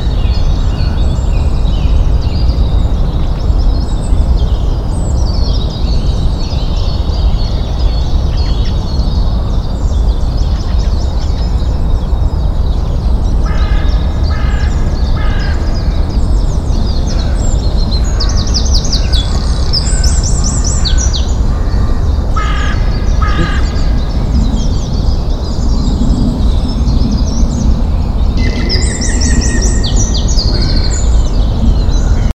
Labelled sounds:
Grey-headed Woodpecker (Picus canus)